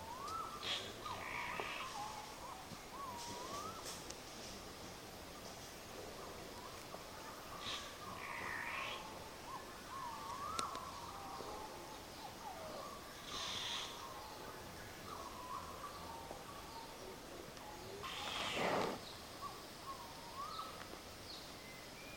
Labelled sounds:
Southern Variable Pitohui (Pitohui uropygialis)
- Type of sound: alarm call